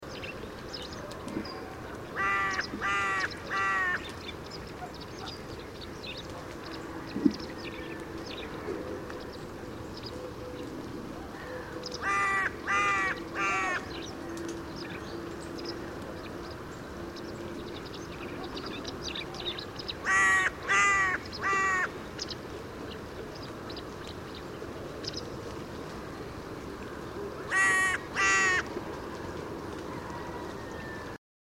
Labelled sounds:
Carrion Crow (Corvus corone)
- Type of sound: flight call
- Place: Birieux, Ain, Auvergne-Rhône-Alpes, France
- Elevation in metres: 280
- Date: 2020-09-20 09:00